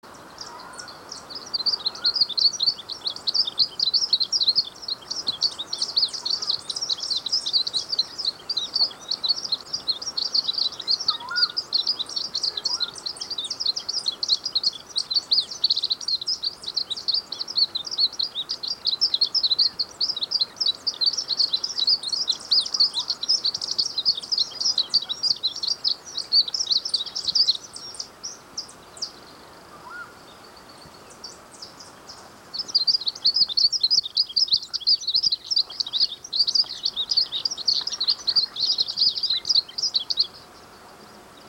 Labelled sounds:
Glaucous-blue Grosbeak (Cyanoloxia glaucocaerulea)
- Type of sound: song
- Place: Reserva Biológica do Mato Grande - Arroio Grande, Rio Grande do Sul, Brazil
- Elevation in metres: 10
- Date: 2008-10-25 00:00